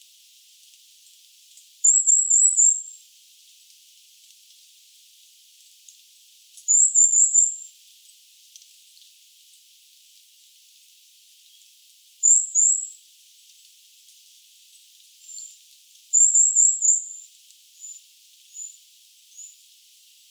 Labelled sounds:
Goldcrest (Regulus regulus)
- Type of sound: call